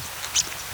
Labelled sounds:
Paddyfield Pipit (Anthus rufulus)
- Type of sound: flight call
- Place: Horton Plains, Sri Lanka
- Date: 2022-03-08 08:50